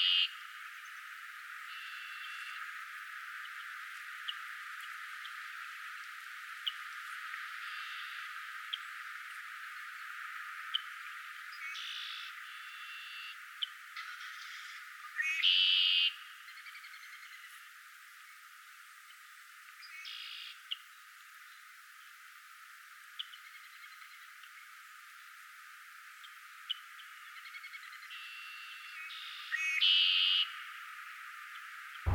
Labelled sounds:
Red-winged Blackbird (Agelaius phoeniceus)
- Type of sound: song